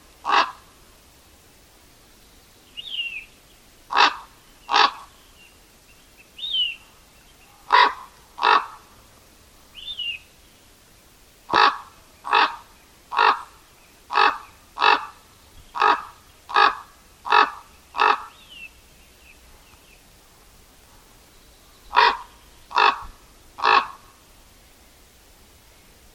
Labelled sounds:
Northern Raven (Corvus corax)
- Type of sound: call